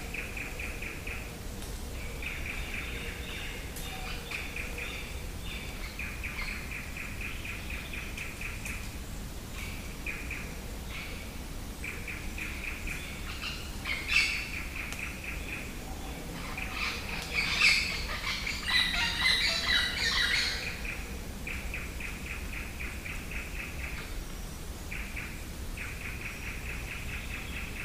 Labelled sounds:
Orange-winged Amazon (Amazona amazonica)
- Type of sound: group